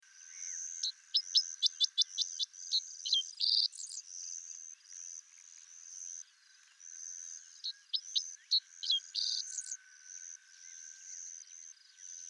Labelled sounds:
Dickcissel (Spiza americana)
- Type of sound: song
- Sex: male
- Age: adult
- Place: Chase State Fishing Lake, Chase County, Kansas, United States
- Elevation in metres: 380
- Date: 2023-05-23 20:22
- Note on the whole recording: vesper song, three individuals involved, different from the one recorded earlier; interval shortened at 1:31